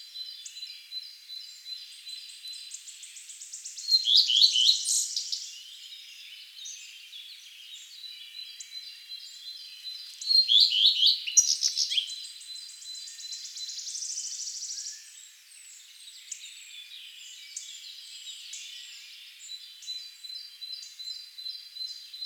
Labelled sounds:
Common Redstart (Phoenicurus phoenicurus)
- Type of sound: song